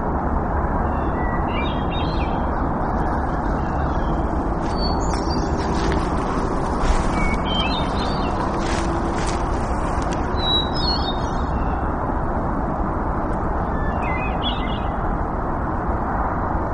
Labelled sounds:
Hermit Thrush (Catharus guttatus)
- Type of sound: song